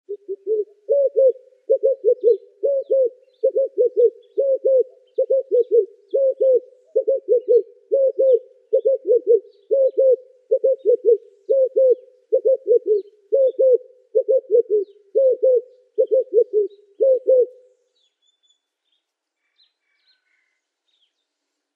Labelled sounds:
Red-eyed Dove (Streptopelia semitorquata)
- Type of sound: song
- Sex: male
- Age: adult
- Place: City of Johannesburg Metropolitan Municipality (near Sandton), City of Johannesburg Metropolitan Municipality, Gauteng, South Africa
- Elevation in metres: 1500
- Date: 2020-07-15 07:00